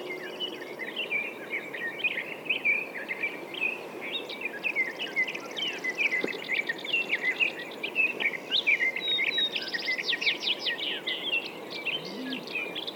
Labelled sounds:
Vesper Sparrow (Pooecetes gramineus)
- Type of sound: song